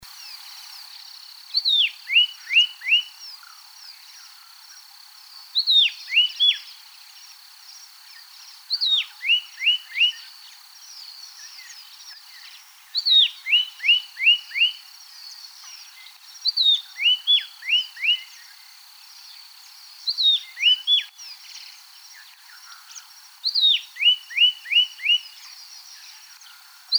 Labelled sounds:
Brown-backed Scrub Robin (Cercotrichas hartlaubi)
- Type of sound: song
- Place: Ikoma, Mara, Tanzania
- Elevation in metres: 1400
- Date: 2011-11-16 08:25
- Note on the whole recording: Habitat: bushes and rocky hills